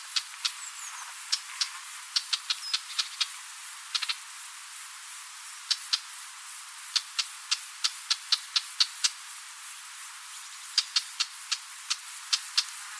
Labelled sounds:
Red-backed Shrike (Lanius collurio)
- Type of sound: alarm call
- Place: Armendarits, Pyrénées-Atlantiques, Aquitaine, France
- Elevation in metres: 180
- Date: 2013-07-23 11:00
- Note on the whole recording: A couple which I disturb, probably not far from their nest. Here, the male